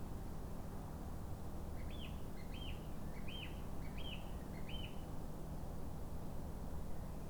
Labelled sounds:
Eurasian Oystercatcher (Haematopus ostralegus)
- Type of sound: nocturnal flight call
- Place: Great Britain (near Huddersfield), West Yorkshire, England, United Kingdom
- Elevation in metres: 150
- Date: 2021-03-02 04:30